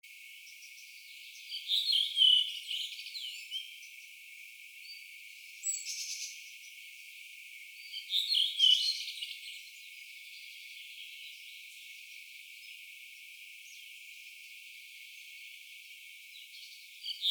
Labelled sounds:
Redwing (Turdus iliacus)
- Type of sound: song
- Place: Cheboksary, gorod Cheboksary, Республика Чувашская - Чувашия, Russian Federation
- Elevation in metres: 190
- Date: 2014-06-10 11:30